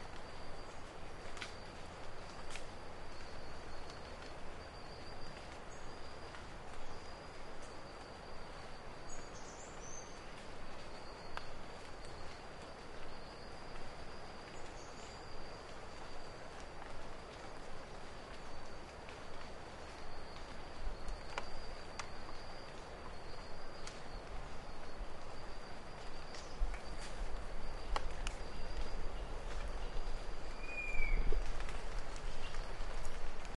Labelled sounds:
Scaled Fruiteater (Ampelioides tschudii)
- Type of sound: song